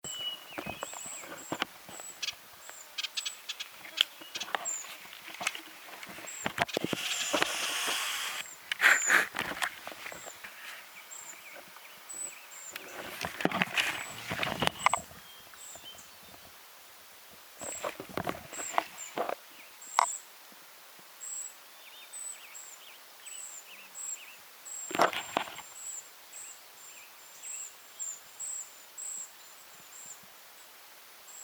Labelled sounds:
Ruby-crowned Kinglet (Corthylio calendula)
- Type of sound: begging call, call
- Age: adult, juvenile
- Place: Elko County, Nevada, United States
- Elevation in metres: 2200
- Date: 2018-07-09 07:00
- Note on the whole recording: In subalpine fir stand with small creek in background, about 30ft away. Multiple juveniles with adults feeding regularly